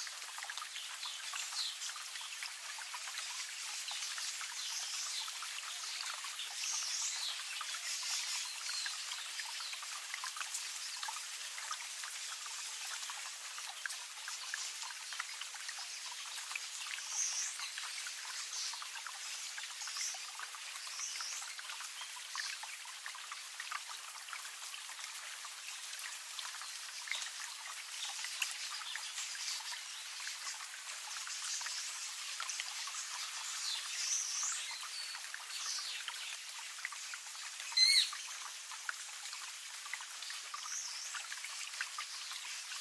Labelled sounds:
Knysna Woodpecker (Campethera notata)
- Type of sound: call